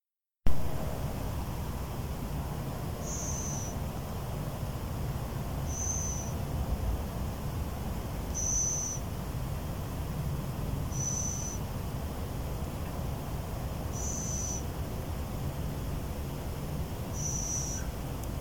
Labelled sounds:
Little Owl (Athene noctua)
- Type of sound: begging call
- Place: Valdagno, Provincia di Vicenza, Veneto, Italy
- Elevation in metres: 240
- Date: 2020-07-19 22:00